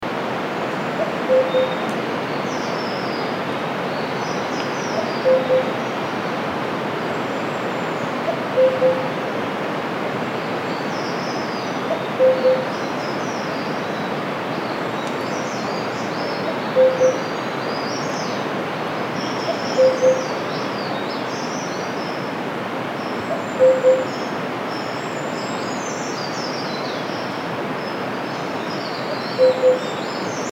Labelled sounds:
Sunda Cuckoo (Cuculus lepidus)
- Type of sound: song
- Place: Gunung Gede National Park, Java, Indonesia
- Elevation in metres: 1800
- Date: 2012-11-05 07:00